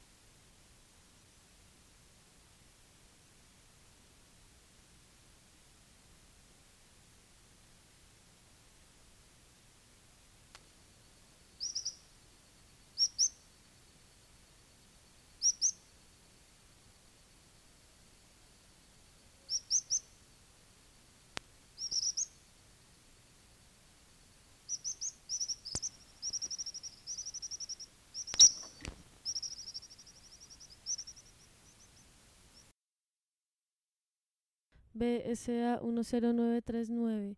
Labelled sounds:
Tropical Kingbird (Tyrannus melancholicus)
- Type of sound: song